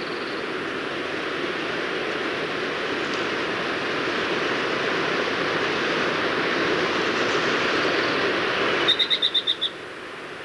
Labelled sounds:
Vilcabamba Tapaculo (Scytalopus urubambae)